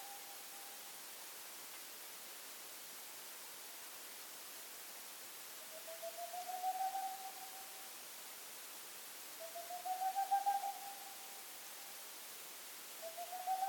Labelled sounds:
Boreal Owl (Aegolius funereus)
- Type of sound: song